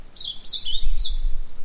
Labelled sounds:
Blackish-blue Seedeater (Amaurospiza moesta)
- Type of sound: song
- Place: Cachoeira Saltinho, Rio dos Cedros, Santa Catarina, Brazil
- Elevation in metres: 750
- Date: 2018-07-26 10:45